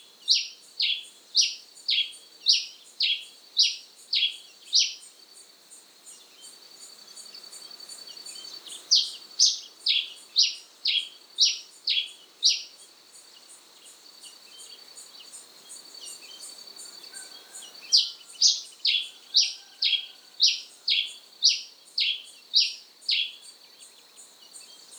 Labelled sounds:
Red Pileated Finch (Coryphospingus cucullatus)
- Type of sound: dawn song